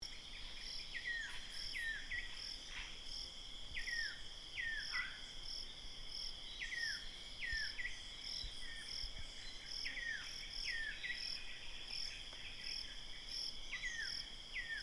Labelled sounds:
African Emerald Cuckoo (Chrysococcyx cupreus)
- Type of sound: song
- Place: Gran Caldera de Luba (Acampamento Norte y Senderos), Equatorial Guinea
- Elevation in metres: 1100
- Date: 2016-01-26 15:30
- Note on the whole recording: Unknown high pitched contact calls in the foreground. Bird was singing in stunted montane forest near North Camp